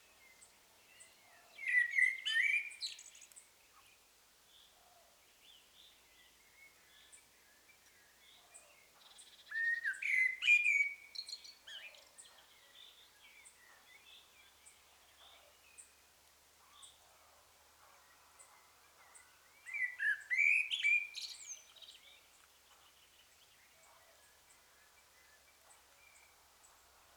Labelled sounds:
Common Blackbird (Turdus merula)
- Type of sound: song